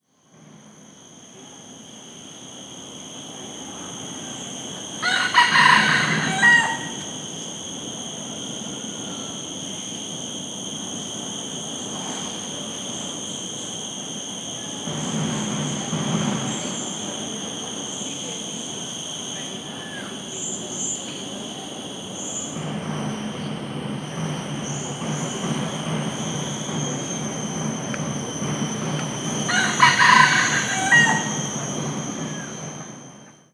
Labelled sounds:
Red Junglefowl (Gallus gallus)
- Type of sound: song
- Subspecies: spadiceus
- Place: Queenstown Sec Sch (near Singapore), Singapore
- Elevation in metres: 20
- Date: 2017-05-23 02:00